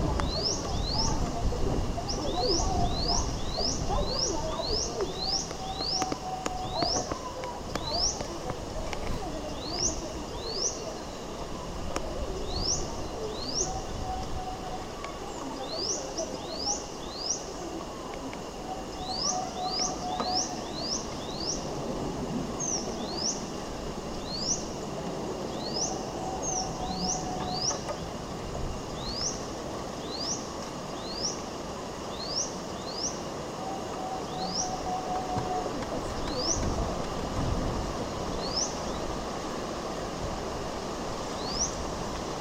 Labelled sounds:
Yellow-chinned Sunbird (Anthreptes rectirostris)
- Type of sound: call